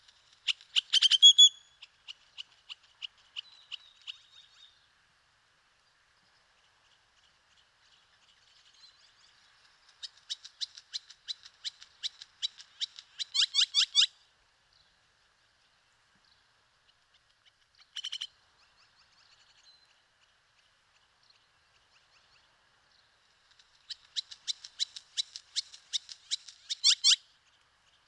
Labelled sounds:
Great-tailed Grackle (Quiscalus mexicanus)
- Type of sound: call, song
- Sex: male
- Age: adult
- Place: Cerca de Maviri, Ahome, Sinaloa, Mexico
- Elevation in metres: 0
- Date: 2020-07-03 08:00